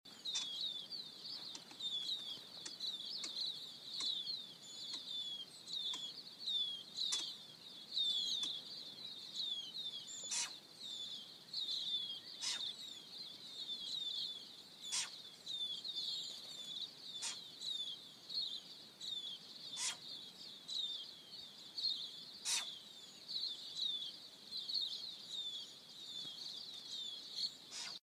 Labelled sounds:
Pheasant Coucal (Centropus phasianinus)
- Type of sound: call
- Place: Broome Bird Observatory, Western Australia, Australia
- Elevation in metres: 20
- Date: 2015-02-25 08:00
- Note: Calling from edge of pindan. A short raspy call, repeated. Yellow White-eyes calling continuously in background